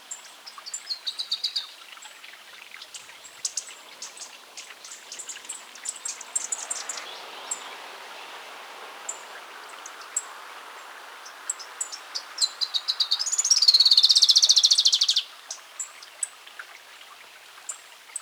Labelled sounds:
Black-crested Warbler (Myiothlypis nigrocristata)